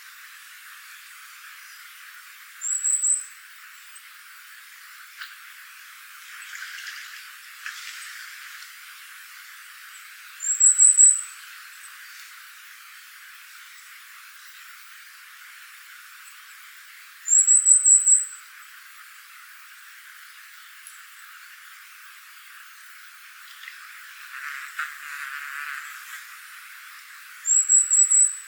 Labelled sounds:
Goldcrest (Regulus regulus)
- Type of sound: call